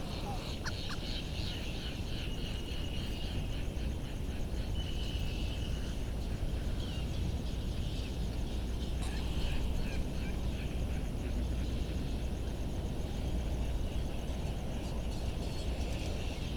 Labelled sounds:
Bonin Petrel (Pterodroma hypoleuca)